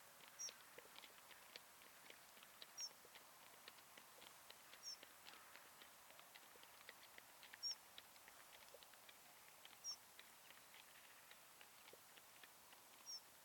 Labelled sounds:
Dunnock (Prunella modularis)
- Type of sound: call
- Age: adult
- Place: Leymen, Haut-Rhin, Grand Est, France
- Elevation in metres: 340
- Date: 2020-01-09 16:00